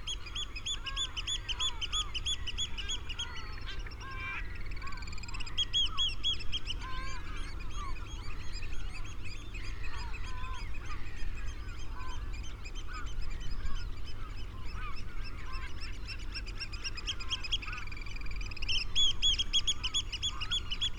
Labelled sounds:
Eurasian Oystercatcher (Haematopus ostralegus)